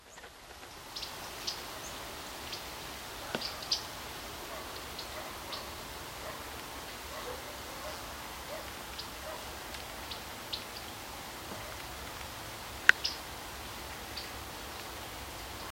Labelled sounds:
Myrtle Warbler (Setophaga coronata)
- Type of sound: call
- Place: Cut Bank, Glacier County, Montana, United States
- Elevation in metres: 1100
- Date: 2017-09-29 11:37